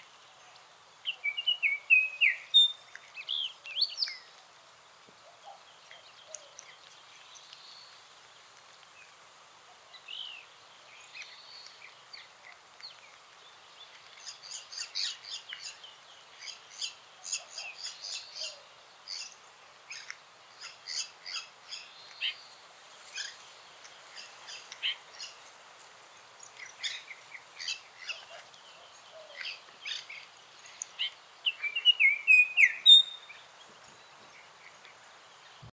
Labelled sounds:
Altamira Oriole (Icterus gularis)
- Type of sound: song
- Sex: male
- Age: adult
- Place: Misnébalam, Mérida Municipality, Yucatan, Mexico
- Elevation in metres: 10
- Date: 2023-03-23 09:00
- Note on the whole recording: about 20m away in dry forest